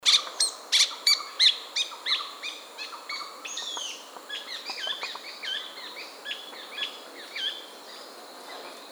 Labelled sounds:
Ashy Drongo (Dicrurus leucophaeus)
- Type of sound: flight call
- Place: east of Ho Tuyen Lam Lake, Dalat Plateau, Lam Ha District, Lâm Đồng, Vietnam
- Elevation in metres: 1500
- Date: 2014-03-04 15:11
- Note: One of the pair on XC175748, XC175749, calling in flight